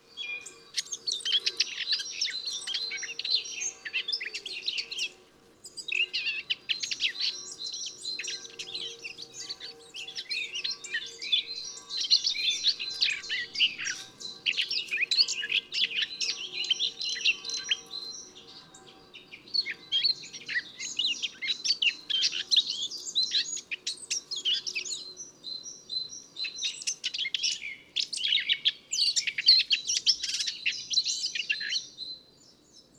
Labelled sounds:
Song Thrush (Turdus philomelos)
- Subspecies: philomelos